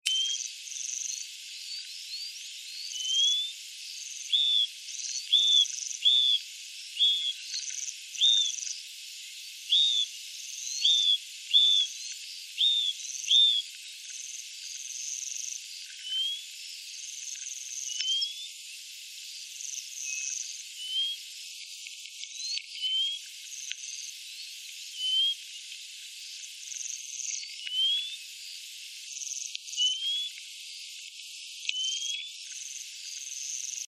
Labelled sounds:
Pangani Longclaw (Macronyx aurantiigula)
- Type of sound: song
- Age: adult
- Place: Mandegee farm, oloitoktok, Kenya
- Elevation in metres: 1500
- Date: 2023-06-26 5:54
- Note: two birds sitting on top of a small bush, Audacity was used to filter the wind noise